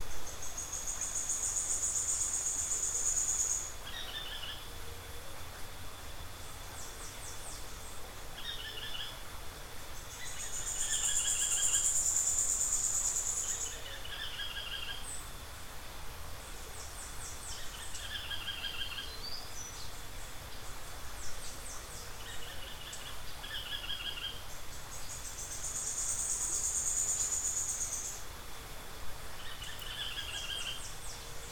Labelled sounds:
Sharp-tailed Streamcreeper (Lochmias nematura)
- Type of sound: song
- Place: Botucatu, São Paulo, Brazil
- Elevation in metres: 850
- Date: 2018-08-16 10:00